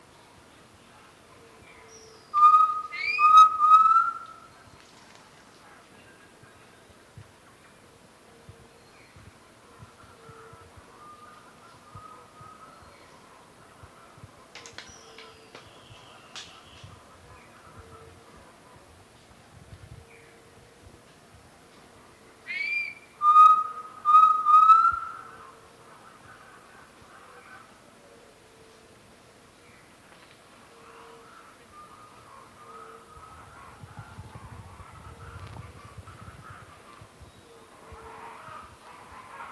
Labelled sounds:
Undulated Tinamou (Crypturellus undulatus)
- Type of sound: song
- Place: Pantanal, Pixaim area, Mato Grosso, Brazil
- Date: 2005-07-31 08:45
- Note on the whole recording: ID certainty 100%. (Archiv. tape 379 side A track 1 seq. A)